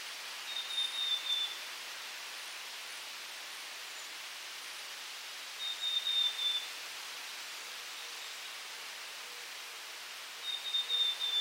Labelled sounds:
Black-capped Chickadee (Poecile atricapillus)
- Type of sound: song